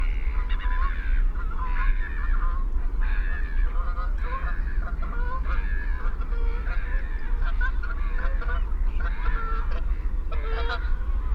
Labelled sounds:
Canada Goose (Branta canadensis)
- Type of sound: call
- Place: Suffolk Coastal District (near Gedgrave), Suffolk, England, United Kingdom
- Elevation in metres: 0
- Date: 2002-03-29